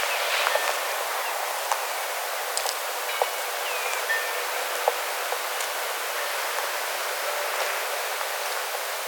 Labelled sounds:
Piping Plover (Charadrius melodus)
- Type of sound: call
- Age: juvenile
- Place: Sandy Hook, Monmouth Co., NJ, United States
- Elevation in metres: 0
- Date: 2020-08-14 09:00